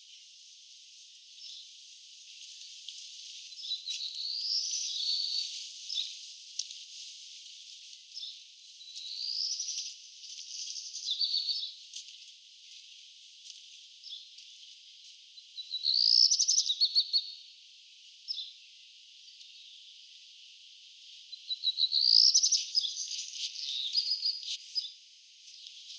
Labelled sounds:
Black Redstart (Phoenicurus ochruros)
- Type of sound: song